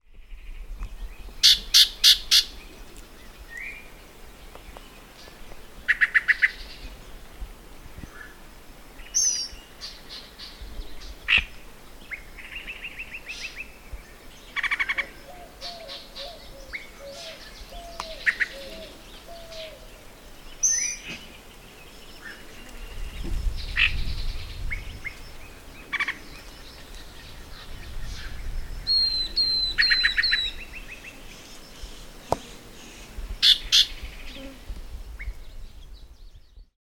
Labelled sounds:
Yellow-breasted Chat (Icteria virens)
- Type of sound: song
- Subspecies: auricollis
- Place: Arroyo La Ventana, San Pedro de la Cueva, Sonora, Mexico
- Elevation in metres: 460
- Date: 2022-07-26 10:45